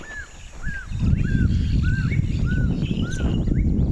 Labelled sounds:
Common Scimitarbill (Rhinopomastus cyanomelas)
- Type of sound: call
- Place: Tsavo West National Park, Kenya
- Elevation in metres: 800
- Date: 2020-11-22 12:36